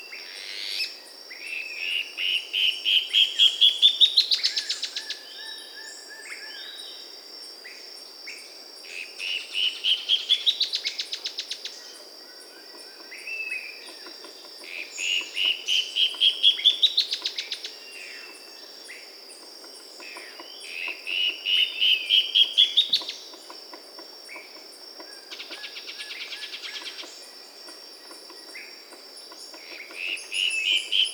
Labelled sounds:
Dusky-throated Antshrike (Thamnomanes ardesiacus)
- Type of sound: song
- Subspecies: ardesiacus
- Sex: male
- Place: Reserva Natural La Isla Escondida, Orito, Putumayo, Colombia
- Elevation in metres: 850
- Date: 2018-12-31 08:30
- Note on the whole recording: same ind. as XC449213